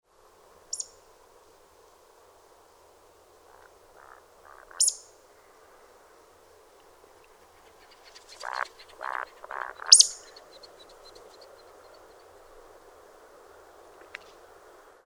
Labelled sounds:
Eurasian Woodcock (Scolopax rusticola)
- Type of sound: flight call, song
- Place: Gmina Ełk (near Ełk), ełcki, warmińsko-mazurskie, Poland
- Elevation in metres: 130
- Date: 2016-06-23 23:00